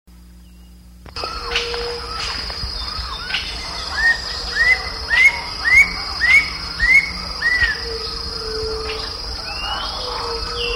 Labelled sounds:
White-eyed Attila (Attila bolivianus)
- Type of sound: song
- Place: Santa Isabel Road, near Jaguar Ecological Reserve, MT, Brazil
- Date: 2002-06-06 6:48